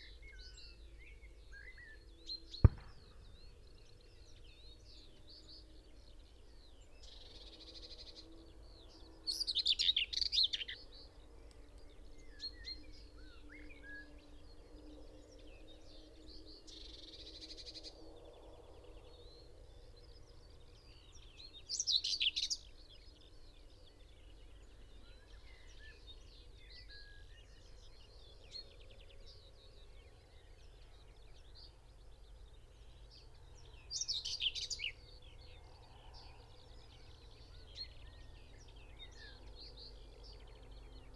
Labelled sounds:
Common Whitethroat (Curruca communis)
- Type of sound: song